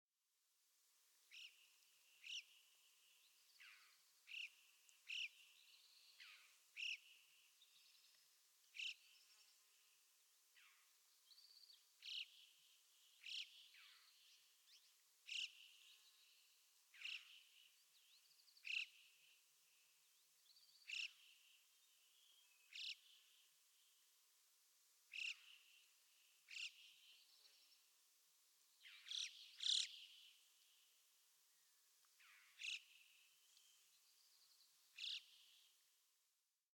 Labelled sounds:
Alpine Chough (Pyrrhocorax graculus)
- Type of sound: flight call
- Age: adult
- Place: Berguedà (near Bagà), Barcelona, Catalunya, Spain
- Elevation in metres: 2100
- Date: 2021-05-29 10:00